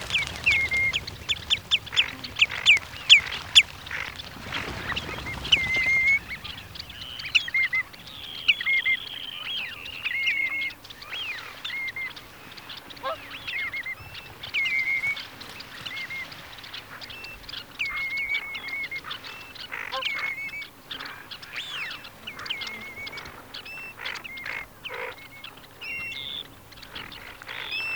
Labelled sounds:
Common Redshank (Tringa totanus)
- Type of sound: alarm call